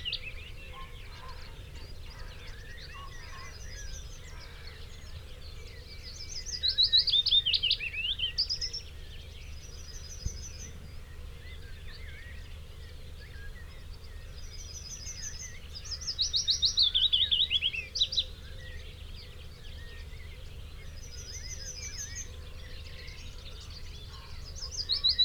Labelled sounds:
Willow Warbler (Phylloscopus trochilus)
- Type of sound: song